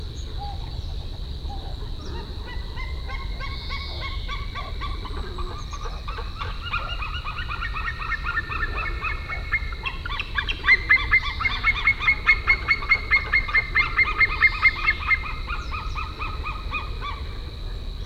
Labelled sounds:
White-tailed Eagle (Haliaeetus albicilla)
- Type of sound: call
- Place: Landkreis Vorpommern-Greifswald (near Bugewitz), Mecklenburg-Vorpommern, Germany
- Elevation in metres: 0
- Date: 2020-07-14 07:30